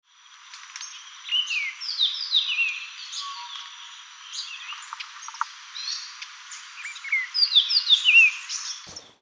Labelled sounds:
Brown-backed Scrub Robin (Cercotrichas hartlaubi)
- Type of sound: song
- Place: Athi Spring, Kikuyu, Kenya
- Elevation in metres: 1920
- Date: 2015-10-23 12:30